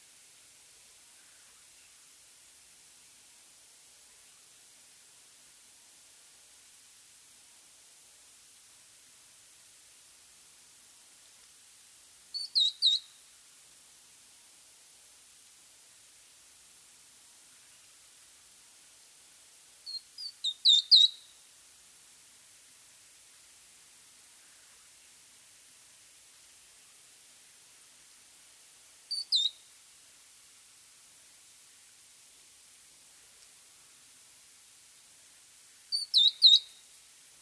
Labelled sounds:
Verdin (Auriparus flaviceps)
- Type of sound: song